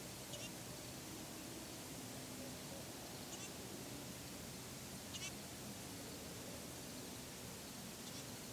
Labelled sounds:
Trumpeter Finch (Bucanetes githagineus)
- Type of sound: flight call, nocturnal flight call
- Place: Province de Boulemane, Fès-Meknès, Morocco
- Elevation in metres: 950
- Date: 2020-06-20 05:20